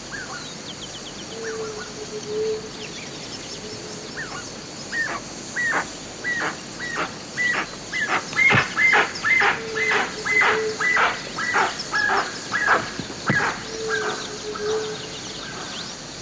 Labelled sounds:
Red-faced Guan (Penelope dabbenei)
- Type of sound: song, song at dawn, then flying away
- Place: Bolivia Chuquisaca: 7 km N Sopachuy 2300 -, Bolivia
- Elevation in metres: 2500
- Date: 1995-03-25